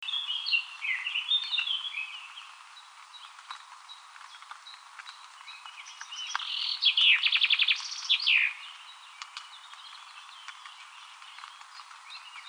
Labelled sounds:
Common Chaffinch (Fringilla coelebs)
- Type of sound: song
- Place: Augsburg, Augsburger Stadtwald, Haunstetter Geräumt -dohei, Germany
- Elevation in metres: 500
- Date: 2016-06-26 06:30